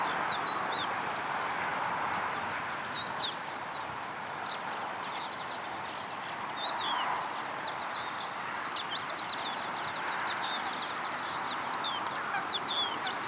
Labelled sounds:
Crested Lark (Galerida cristata)
- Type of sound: flight call, flight song, song
- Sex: male
- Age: adult
- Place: Altura, Castro Marim, Faro, Portugal
- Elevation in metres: 30
- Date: 2019-11-13 17:25